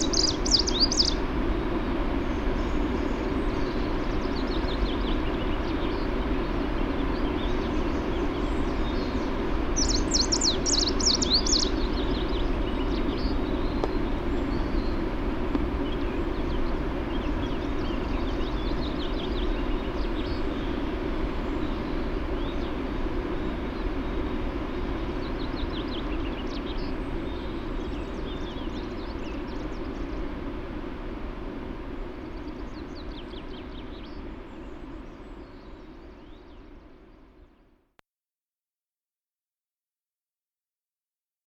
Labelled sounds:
Green Warbler (Phylloscopus nitidus)
- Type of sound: song